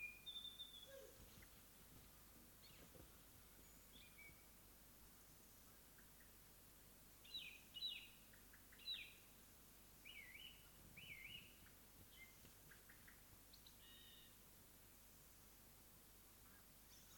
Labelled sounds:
Song Thrush (Turdus philomelos)
- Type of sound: song